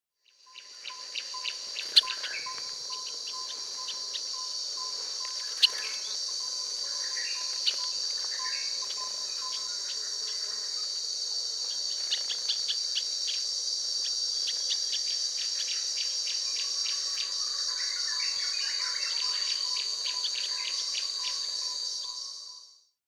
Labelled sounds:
Bates's Sunbird (Cinnyris batesi)
- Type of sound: call
- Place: Mad Man's crossing, Jimbe drainage, North-western province, Zambia
- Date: 2019-09-23 08:00